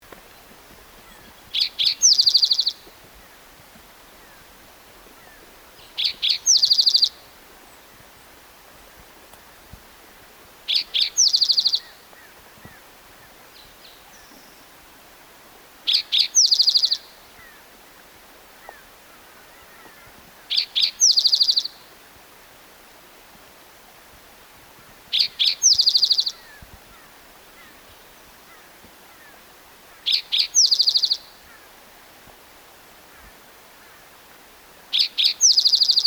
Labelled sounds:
Spotted Towhee (Pipilo maculatus)
- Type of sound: song
- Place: Bassie Canyon, Desatoya Range, Churchill County, Nevada, United States
- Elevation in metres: 2000
- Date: 2017-06-10 06:30